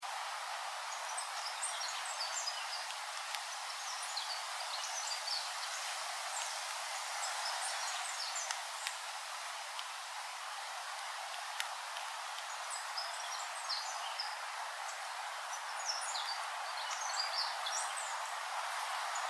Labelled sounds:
Rufous-browed Wren (Troglodytes rufociliatus)
- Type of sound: song
- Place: Parque Nacional Cerro Verde, El Salvador
- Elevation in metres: 2000
- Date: 2018-04-05 10:00
- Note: The bird seemed to be high on the tree, this area is a cloud forest, the day was cloudy and a little windy. Originall a mistery recording but fellow recordist Tayler Brooks sugggested Rufous-browed wren like in XC335486